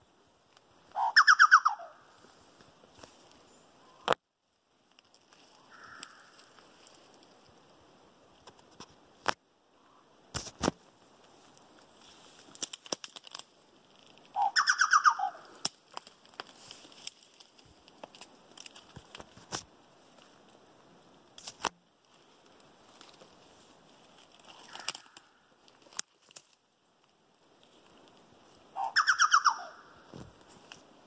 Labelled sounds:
Chucao Tapaculo (Scelorchilus rubecula)